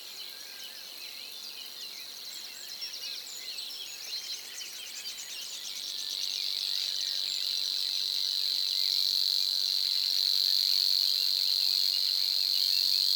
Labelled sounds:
Savi's Warbler (Locustella luscinioides)